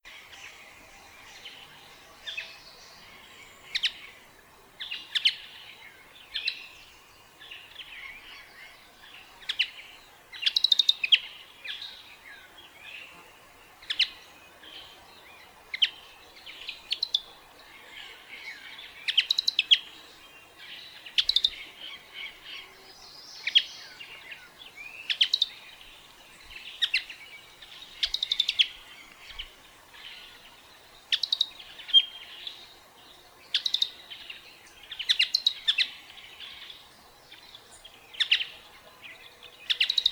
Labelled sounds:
Grey Silky-flycatcher (Ptiliogonys cinereus)
- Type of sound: flight call
- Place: El Astillero, Reserva Comunal, San Bartolomé Milpas Altas, Sacatepequez, Guatemala
- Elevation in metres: 2300
- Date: 2013-04-19 08:30
- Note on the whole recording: same individual as in XC135354